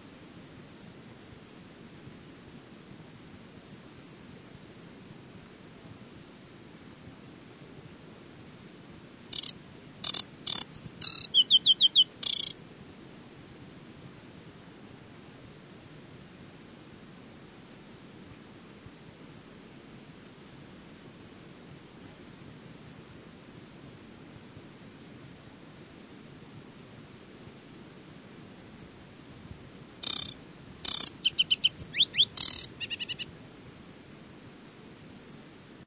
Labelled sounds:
Aquatic Warbler (Acrocephalus paludicola)
- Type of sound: song